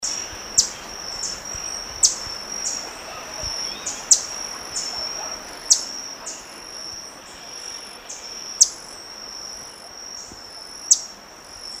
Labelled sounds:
American Redstart (Setophaga ruticilla)
- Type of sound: call
- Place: below El Dorado, Colombia
- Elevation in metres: 1500
- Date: 2009-01-31 10:00